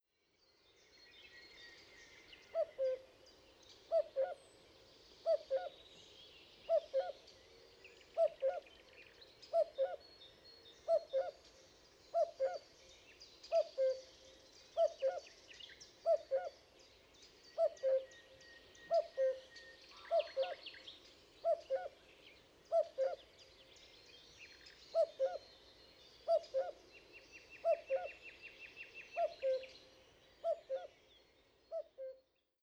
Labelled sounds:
Common Cuckoo (Cuculus canorus)
- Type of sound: song
- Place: Sauscholle, Ortenaukreis, Baden-Württemberg, Germany
- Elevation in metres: 150
- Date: 2022-04-30 07:54